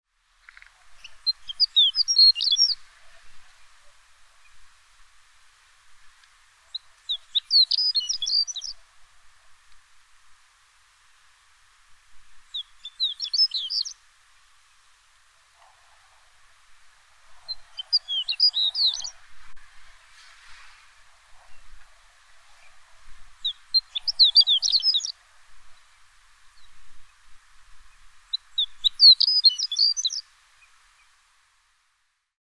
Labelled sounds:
Horned Lark (Eremophila alpestris)
- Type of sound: song
- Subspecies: flava
- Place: Magistervatnet, Finnmark, Norway
- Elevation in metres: 260
- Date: 2019-06-23 05:00
- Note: Song flight over gravel tundra lake shore